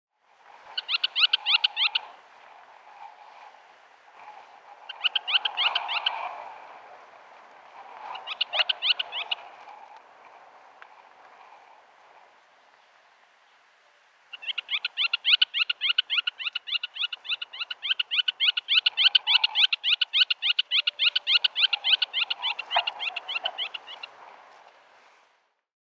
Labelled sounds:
Common Miner (Geositta cunicularia)